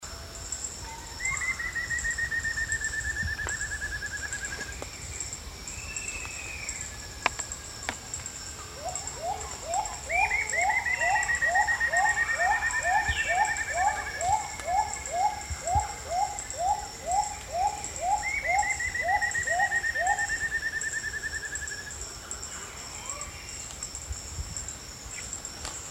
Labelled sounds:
Brown-headed Paradise Kingfisher (Tanysiptera danae)
- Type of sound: song
- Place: Varirata National Park, National Capital District, Papua New Guinea
- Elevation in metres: 750
- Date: 2006-12-30 08:45
- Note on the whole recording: Seen well. Ref.: NK (B 451-469)